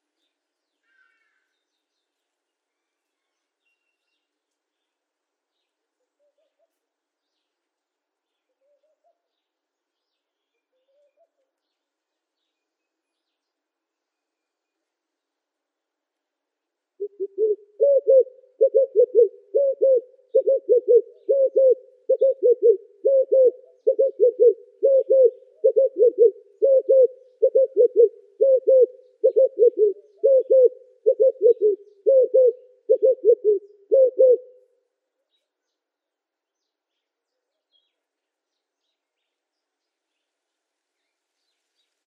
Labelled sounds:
Red-eyed Dove (Streptopelia semitorquata)
- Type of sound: song